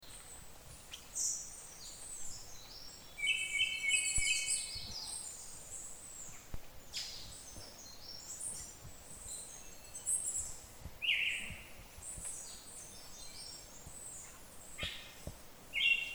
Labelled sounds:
Black Thrush (Turdus infuscatus)
- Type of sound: song
- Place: PN La Tigra--Sendero La Esperanza, Francisco Morazán, HN, Honduras
- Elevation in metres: 2000
- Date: 2015-05-09 07:30